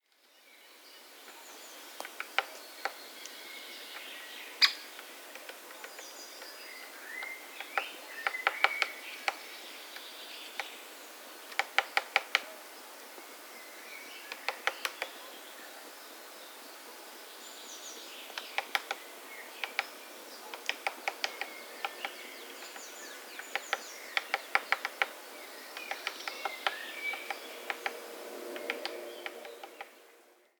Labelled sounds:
Great Spotted Woodpecker (Dendrocopos major)
- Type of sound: call, wood knocking
- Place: Medvastö, Kirkkonummi, Uusimaa, Finland
- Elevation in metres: 0
- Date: 2017-05-20 20:05